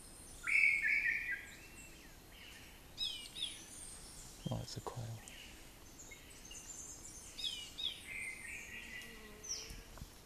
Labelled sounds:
Brown Tinamou (Crypturellus obsoletus)
- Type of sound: song